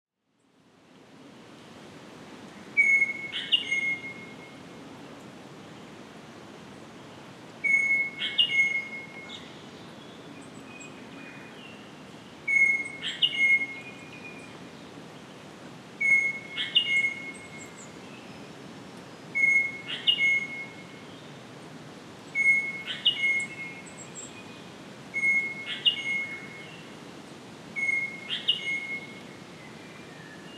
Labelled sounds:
Green Rosella (Platycercus caledonicus)
- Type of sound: song
- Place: Nietta, Central Coast Council, Tasmania, Australia
- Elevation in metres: 500
- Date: 2020-11-23 17:30